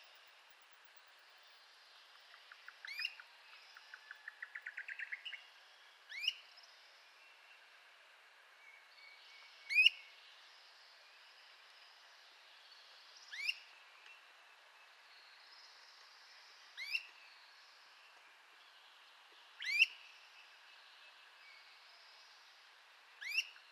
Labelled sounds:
Nutting's Flycatcher (Myiarchus nuttingi)
- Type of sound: dawn song